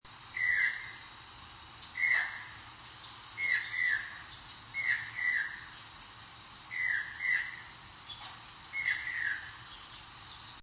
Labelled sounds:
Channel-billed Toucan (Ramphastos vitellinus)
- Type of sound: call
- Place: Wildsumaco, 5km NW Guagua Sumaco, Napo, Ecuador
- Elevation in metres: 1400
- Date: 2018-05-30 07:00